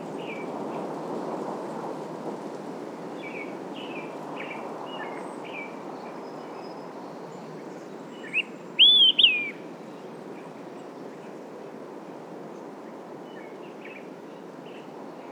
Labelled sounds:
Olive-sided Flycatcher (Contopus cooperi)
- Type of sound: song